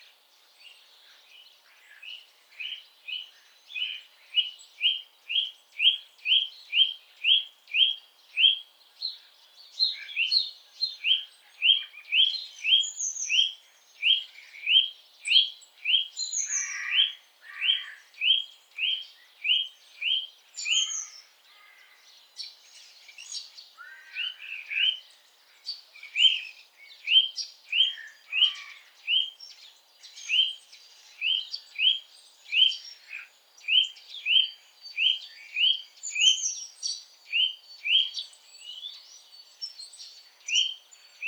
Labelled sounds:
Eurasian Nuthatch (Sitta europaea)
- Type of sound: dawn song, song
- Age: adult
- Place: Egelsee, near Hofstetten, Landsberg/Lech, Oberbayern, Bayern, Germany
- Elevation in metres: 650
- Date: 2016-03-20 05:57